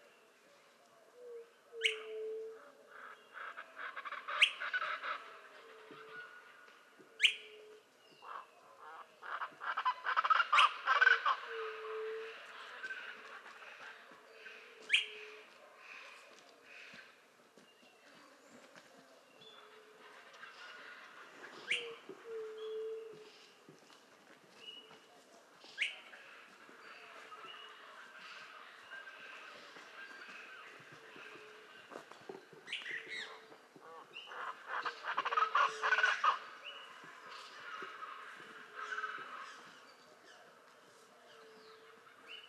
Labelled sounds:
Rufous-bellied Chachalaca (Ortalis wagleri)
- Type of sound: song